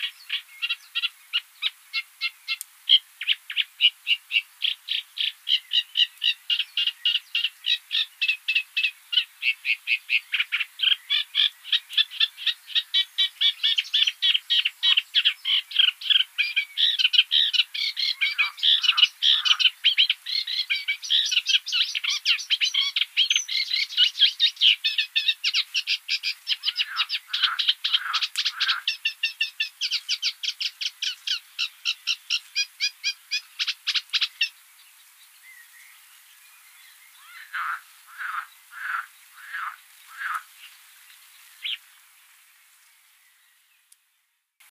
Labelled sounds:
Eurasian Reed Warbler (Acrocephalus scirpaceus)
- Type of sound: song